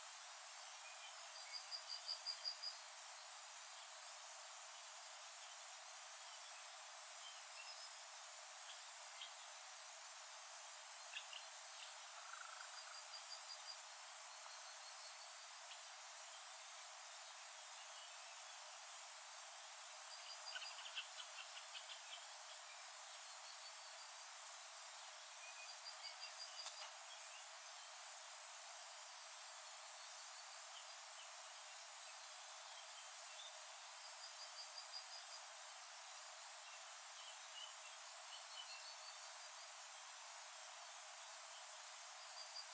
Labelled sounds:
Eurasian Tree Sparrow (Passer montanus)